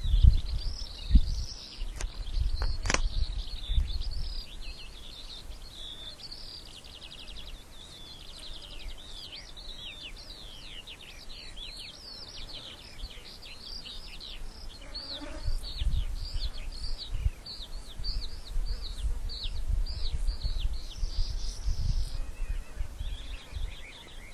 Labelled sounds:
Calandra Lark (Melanocorypha calandra)
- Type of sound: song